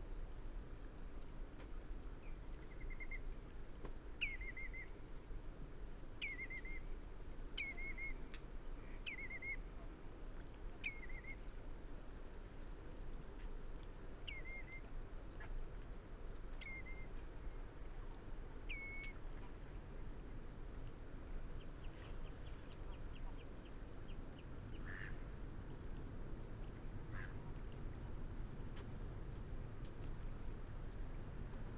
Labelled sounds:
Eurasian Curlew (Numenius arquata)